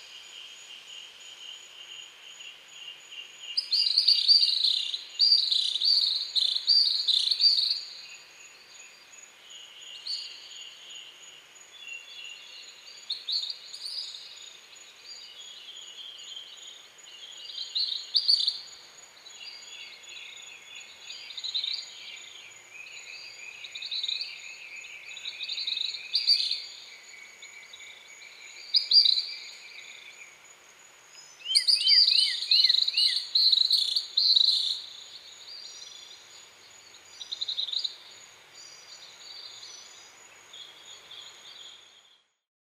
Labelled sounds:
Grey Kingbird (Tyrannus dominicensis)
- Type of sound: call